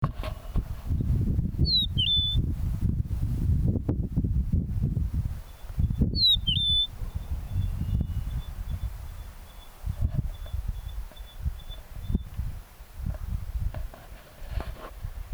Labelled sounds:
Rufous-naped Lark (Mirafra africana)
- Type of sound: call
- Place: Williamstrip, jagersfontein rd, Bloemkfontein, Free State, South Africa
- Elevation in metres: 1400
- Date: 2018-10-20 08:00